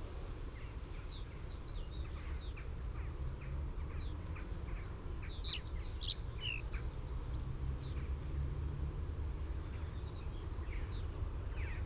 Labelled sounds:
Common Reed Bunting (Emberiza schoeniclus)
- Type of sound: song